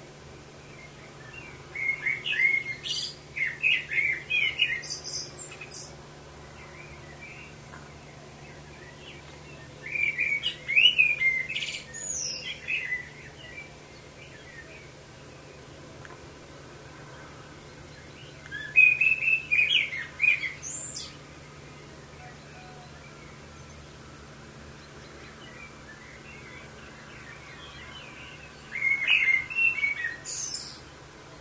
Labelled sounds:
Common Blackbird (Turdus merula)
- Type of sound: song